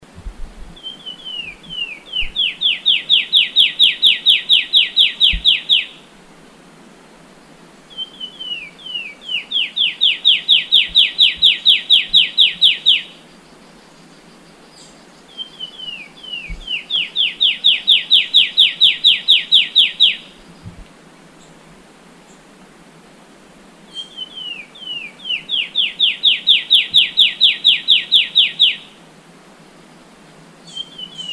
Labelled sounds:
Riverbank Warbler (Myiothlypis rivularis)
- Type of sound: song
- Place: São Miguel Arcanjo, São Paulo, Brazil
- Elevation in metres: 800
- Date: 2011-06-22 10:00